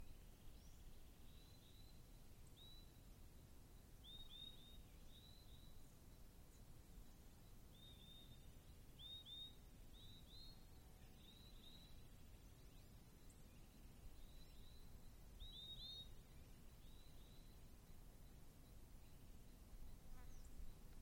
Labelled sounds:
Trinidad Euphonia (Euphonia trinitatis)
- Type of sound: song
- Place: Trinidad, Tunapuna/Piarco Regional Corporation, Trinidad & Tobago
- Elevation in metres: 260
- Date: 2020-10-24 17:00
- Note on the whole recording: At least two adult males and two adult females in a canopy group of Trinidad Euphonia by a wide track. Both males vocalising